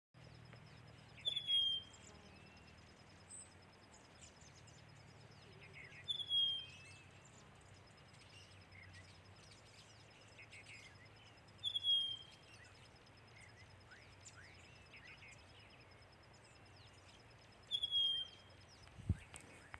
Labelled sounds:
Rosy-patched Bushshrike (Telophorus cruentus)
- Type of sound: song
- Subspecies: cathemagmenus
- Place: oljoro arusha, Tanzania
- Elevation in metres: 1000
- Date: 2020-02-14 10:22
- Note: a bird calling on top of a small bush